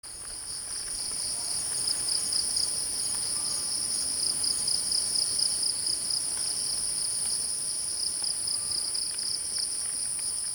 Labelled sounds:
Mindoro Scops Owl (Otus mindorensis)
- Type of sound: song
- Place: Puerto Galera, Oriental Mindoro, MIMAROPA, Philippines
- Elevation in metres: 40
- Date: 2016-10-11 20:30
- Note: 3 and 8 sec